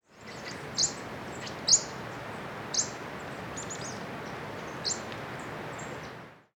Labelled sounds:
Lemon-rumped Warbler (Phylloscopus chloronotus)
- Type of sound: call
- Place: near Mangengoth, Helambu region, Nepal
- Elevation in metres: 3300
- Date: 2023-03-09 09:00